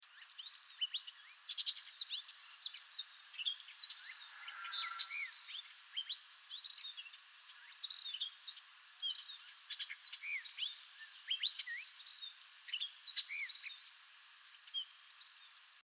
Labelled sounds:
Hooded Oriole (Icterus cucullatus)
- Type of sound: flight song, imitation
- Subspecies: nelsoni
- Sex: male
- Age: adult
- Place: Lower Eagle Creek, Greenlee County, Arizona, United States
- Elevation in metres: 1100
- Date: 2020-05-28 18:44
- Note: adult male giving a complex, mimetic song in flight as it chased a flying Common Black-Hawk, landing in the lower limb of a cottonwood and continuing to sing briefly